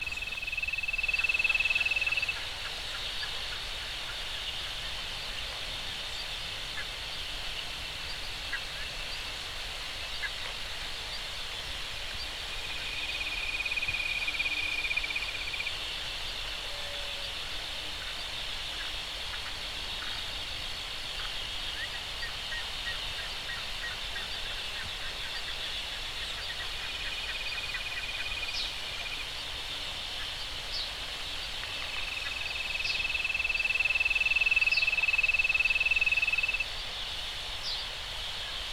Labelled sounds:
Spotted Nothura (Nothura maculosa)
- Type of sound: ID certainty 100%. (Archiv. tape 381 side A track 11 seq. A)